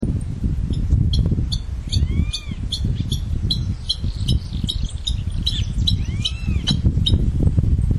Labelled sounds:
Plumbeous Rail (Pardirallus sanguinolentus)
- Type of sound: call
- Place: Banhado do Maçarico, Rio Grande, Rio Grande do Sul, Brazil
- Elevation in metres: 6
- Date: 2011-10-23 10:00